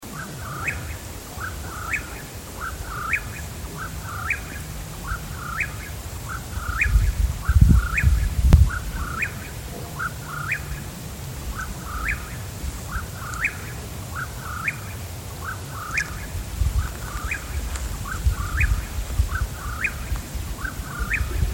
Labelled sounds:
Mexican Whip-poor-will (Antrostomus arizonae)
- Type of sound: song
- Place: Route 175 near Santiago Comaltepec, Oaxaca, Mexico
- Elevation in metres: 2800
- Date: 2017-04-09 21:28